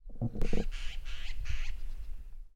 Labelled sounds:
Asir Magpie (Pica asirensis)
- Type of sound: call
- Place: Bihan-road west of escarpment, Saudi Arabia
- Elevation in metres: 2700
- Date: 2022-03-31 12:00